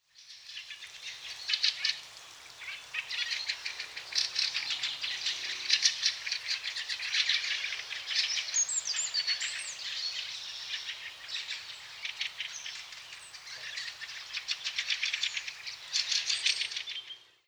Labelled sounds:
Fieldfare (Turdus pilaris)
- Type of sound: call
- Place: Plélan-le-Grand, Ille-et-Vilaine, Bretagne, France
- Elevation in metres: 140
- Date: 2021-02-25 09:54